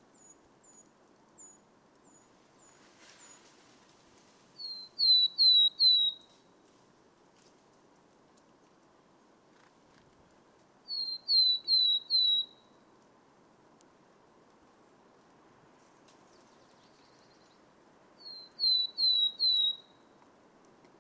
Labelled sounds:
Willow Tit (Poecile montanus)
- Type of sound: Song